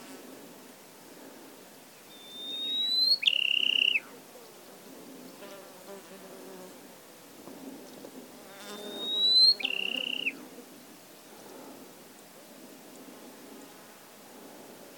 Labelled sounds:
African Rock Pipit (Anthus crenatus)
- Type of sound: song